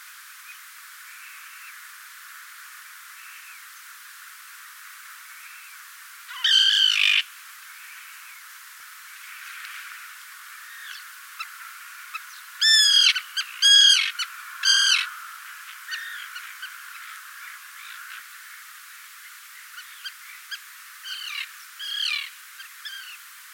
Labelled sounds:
Common Tern (Sterna hirundo)